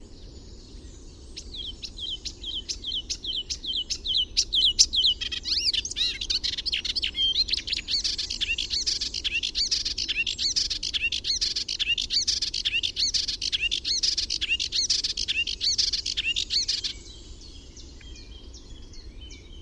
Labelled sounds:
Melodious Warbler (Hippolais polyglotta)
- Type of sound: song
- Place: Grand Verger-Les Goureux, VOUREY, France
- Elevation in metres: 190
- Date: 2001-05-27